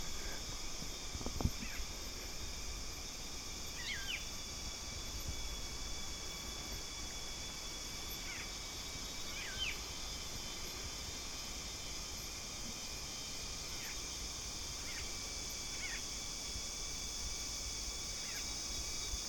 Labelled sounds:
Barred Cuckooshrike (Coracina lineata)
- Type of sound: call, song
- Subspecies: sublineata
- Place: Limbin Rd., New Ireland Province, Papua New Guinea
- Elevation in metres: 750
- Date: 2014-02-16 15:00
- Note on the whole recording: A singleton perched on a high exposed branch carried on for at least 8 minutes. (This is part I)